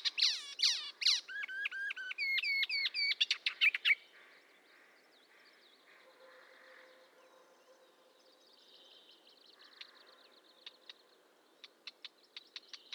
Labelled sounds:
Thick-billed Warbler (Arundinax aedon)
- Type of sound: song